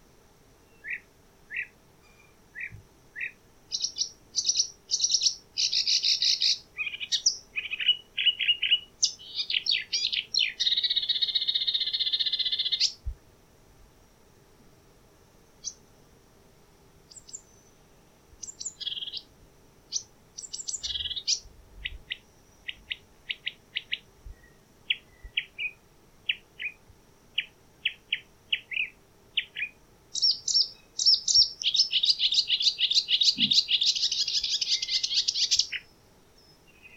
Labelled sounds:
Marsh Warbler (Acrocephalus palustris)
- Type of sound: song